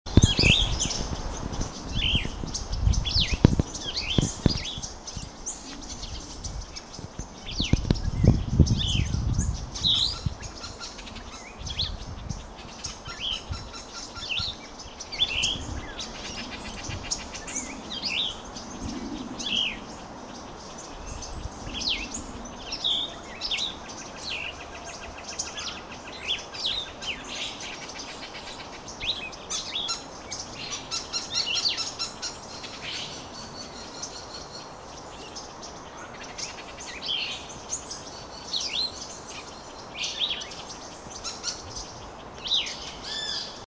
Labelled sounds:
Cassin's Vireo (Vireo cassinii)
- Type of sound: song
- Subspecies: cassinii
- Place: Guadalajara, Guadalajara, Jalisco, Mexico
- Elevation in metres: 1600
- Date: 2015-10-22 12:00